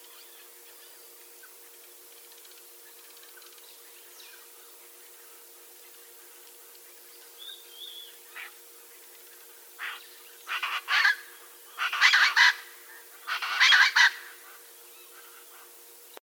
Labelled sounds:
Chaco Chachalaca (Ortalis canicollis)
- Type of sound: song